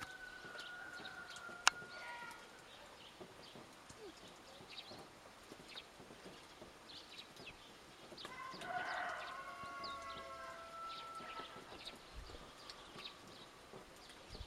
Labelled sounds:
House Sparrow (Passer domesticus)